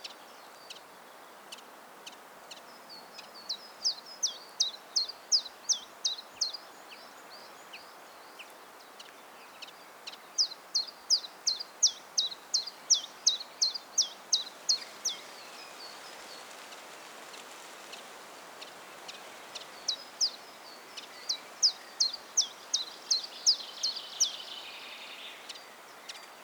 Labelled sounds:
Common Chiffchaff (Phylloscopus collybita)
- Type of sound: song